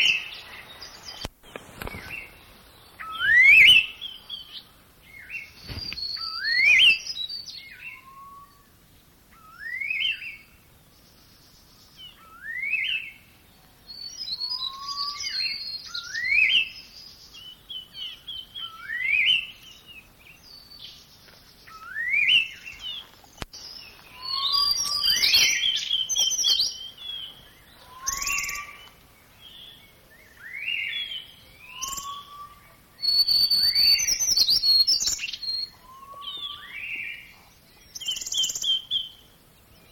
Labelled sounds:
Black-faced Laughingthrush (Trochalopteron affine)
- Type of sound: call, song
- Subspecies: bethelae
- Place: Gairibas, Singalila National Park, West Bengal, India., Nepal
- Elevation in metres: 2600
- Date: 2003-04-19 10:30